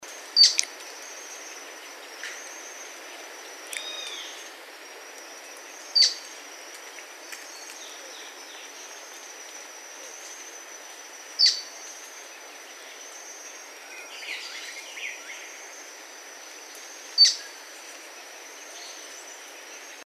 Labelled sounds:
Black-bellied Antwren (Formicivora melanogaster)
- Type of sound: call
- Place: complexo cárstico rio da Conceição, Taguatinga, Tocantins, Brazil
- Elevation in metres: 550
- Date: 2012-05-09 07:30